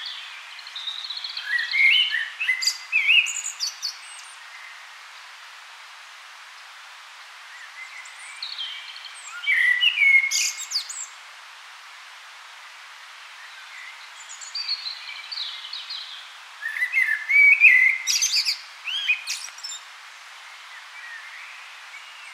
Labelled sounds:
Common Blackbird (Turdus merula)
- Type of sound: song